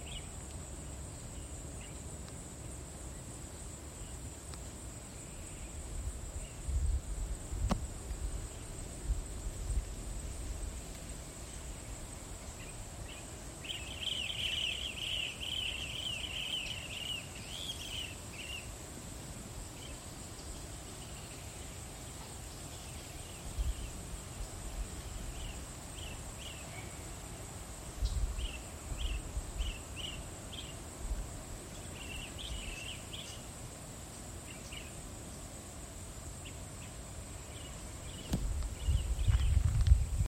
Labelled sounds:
White-throated Bee-eater (Merops albicollis)